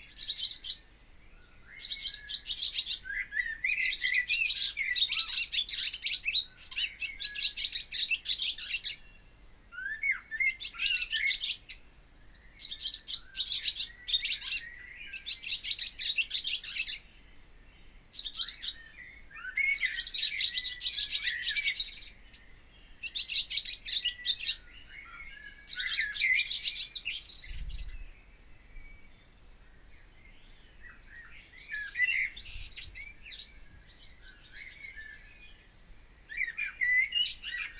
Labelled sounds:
Barn Swallow (Hirundo rustica)
- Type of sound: song